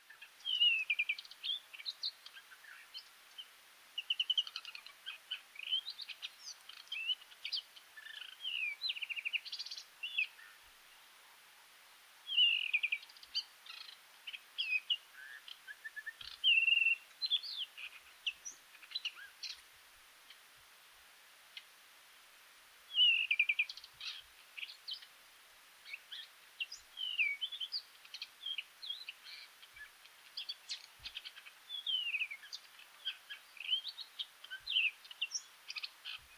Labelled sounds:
Black Scrub Robin (Cercotrichas podobe)
- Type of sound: song
- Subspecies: podobe
- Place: Guembeul area, Saint-Louis, Senegal
- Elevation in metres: 0
- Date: 2015-12-26 09:00